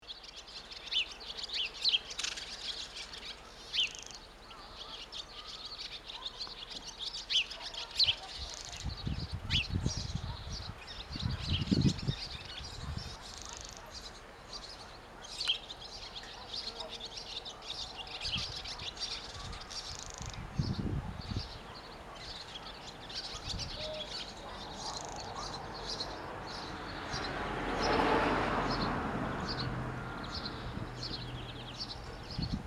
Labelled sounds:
Barn Swallow (Hirundo rustica)
- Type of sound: song
- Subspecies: rustica
- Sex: male
- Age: adult
- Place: Toky, Pidvolochys'kyi district, Ternopil's'ka oblast, Ukraine
- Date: 2021-05-11 09:07